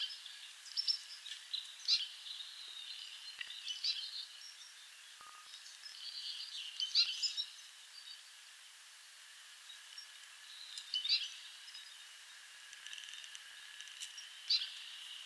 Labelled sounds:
Lawrence's Goldfinch (Spinus lawrencei)